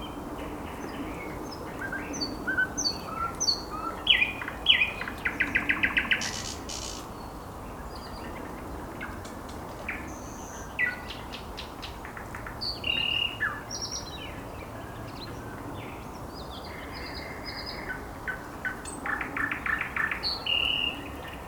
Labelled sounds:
Thrush Nightingale (Luscinia luscinia)
- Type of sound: song